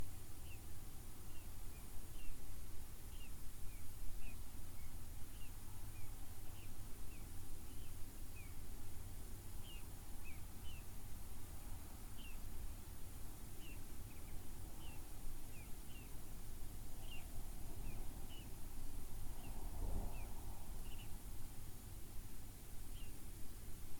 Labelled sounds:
Ruddy Turnstone (Arenaria interpres)
- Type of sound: call, flight call, nocturnal flight call
- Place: Flamborough, East Riding of Yorkshire, England, United Kingdom
- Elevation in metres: 50
- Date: 2021-04-20 23:10